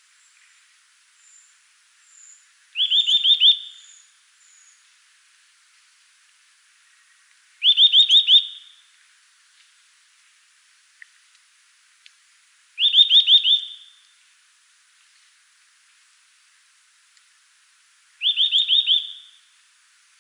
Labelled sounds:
Eurasian Nuthatch (Sitta europaea)
- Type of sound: song